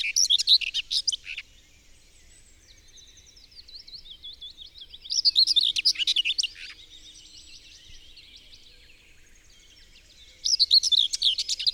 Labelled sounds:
Common Whitethroat (Curruca communis)
- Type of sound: song